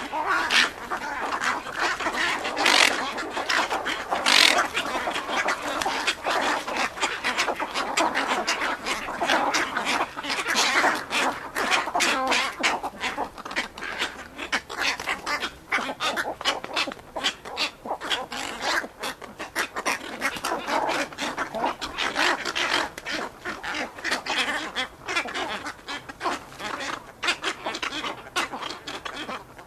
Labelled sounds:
Western Cattle Egret (Bubulcus ibis)
- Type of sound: call